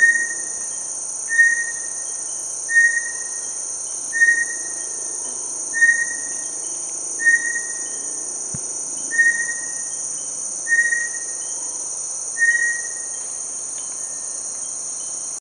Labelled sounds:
Bartlett's Tinamou (Crypturellus bartletti)
- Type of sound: song